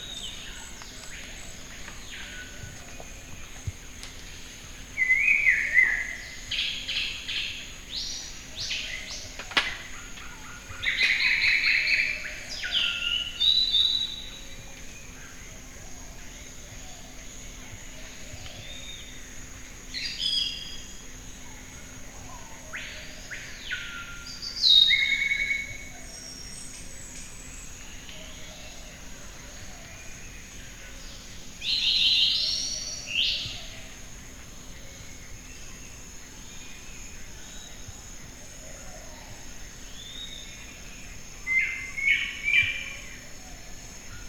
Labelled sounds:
Lawrence's Thrush (Turdus lawrencii)
- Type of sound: song